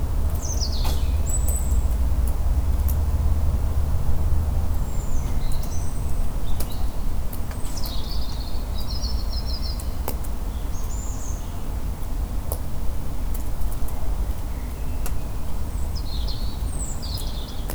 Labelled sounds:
European Robin (Erithacus rubecula)
- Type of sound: song
- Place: Dziki Park Angielski na Gocławiu (near Warszawa), Warszawa, Mazowieckie, Poland
- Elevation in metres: 80
- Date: 2024-03-22 07:00
- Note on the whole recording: Morning, town park